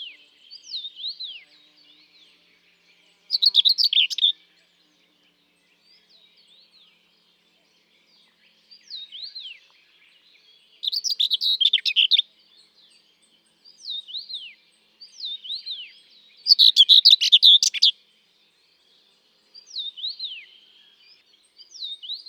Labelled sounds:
Common Whitethroat (Curruca communis)
- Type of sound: song